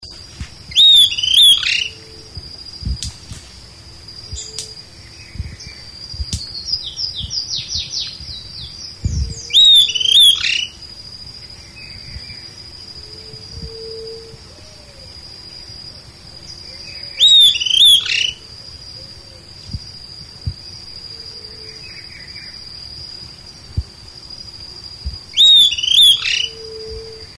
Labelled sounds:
Southern Antpipit (Corythopis delalandi)
- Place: Brazil Patrocínio, Minas Gerais State, Brazil
- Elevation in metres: 800
- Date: 2007-01-23 08:45